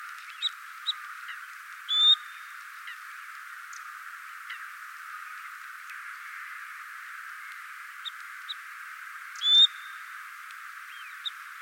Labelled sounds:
Black-necked Grebe (Podiceps nigricollis)
- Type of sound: call
- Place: Utrecht, Utrecht, Utrecht, Netherlands
- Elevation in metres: 0
- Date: 2019-03-28 15:38
- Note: An adult calling of a swimming flock of 10 individuals